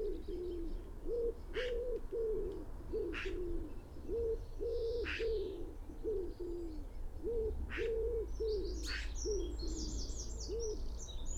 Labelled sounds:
Eurasian Magpie (Pica pica)